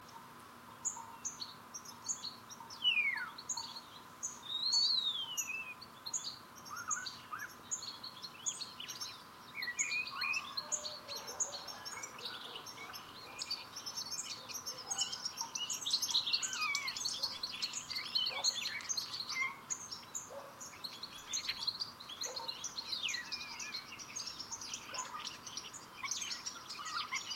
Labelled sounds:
Common Starling (Sturnus vulgaris)
- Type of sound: call, mimicry/imitation, song
- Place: Arbus, Pyrénées-Atlantiques, Nouvelle-Aquitaine, France
- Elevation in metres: 220
- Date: 2020-08-02 15:00